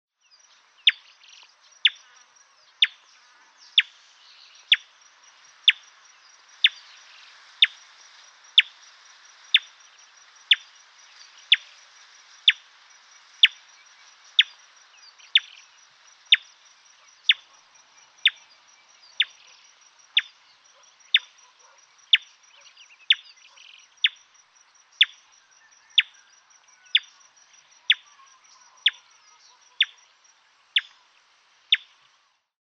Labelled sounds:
Grey Wren-Warbler (Calamonastes simplex)
- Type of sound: song
- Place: Same - Kisiwani road, Kilimanjaro, Tanzania
- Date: 2019-11-06 16:30